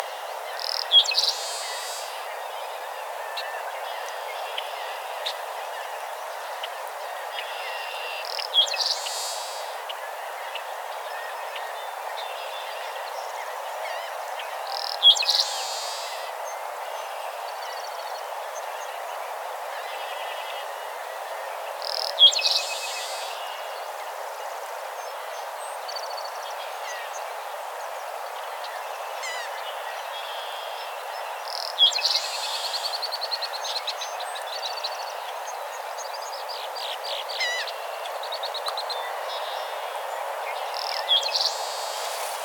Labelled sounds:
Seaside Sparrow (Ammospiza maritima)
- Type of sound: song
- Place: South Amboy, Middlesex County, New Jersey, United States
- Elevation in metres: 0
- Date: 2021-06-04 11:00